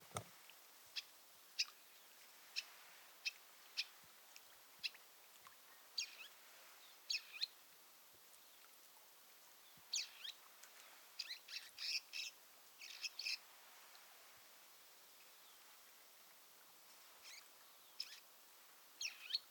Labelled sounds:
Pacific Swallow (Hirundo tahitica)
- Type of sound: song
- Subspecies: frontalis
- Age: adult
- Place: Arborek Island, Raja Ampat, Indonesia
- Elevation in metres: 0
- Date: 2022-04-20 05:30
- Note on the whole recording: high pass filter at 1khz 12 db, normalized to -3db